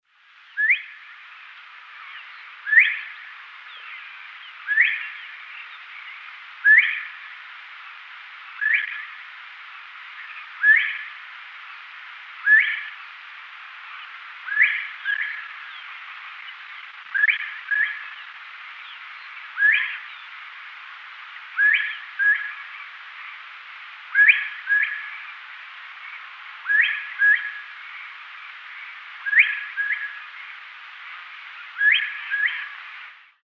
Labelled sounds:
Elegant Crested Tinamou (Eudromia elegans)
- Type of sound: song
- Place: Ruinas de Quilmes, Tucuman, Argentina
- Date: 2005-10-15